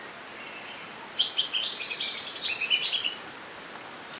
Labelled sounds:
Alagoas Tyrannulet (Phylloscartes ceciliae)
- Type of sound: song
- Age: adult
- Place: Reserva Biológica de Pedra Talhada, Quebrangulo, Alagoas, Brazil
- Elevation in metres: 600
- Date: 2022-01-10 10:32